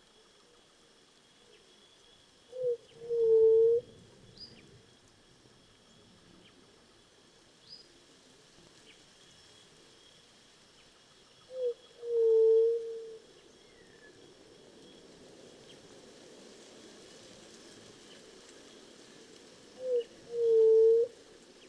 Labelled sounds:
White-tipped Dove (Leptotila verreauxi)
- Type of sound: song